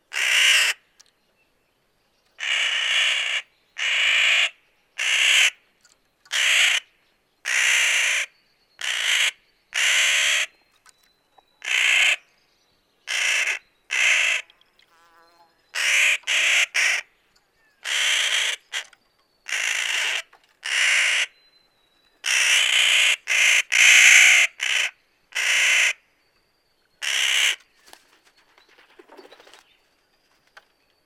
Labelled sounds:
Clark's Nutcracker (Nucifraga columbiana)
- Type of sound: call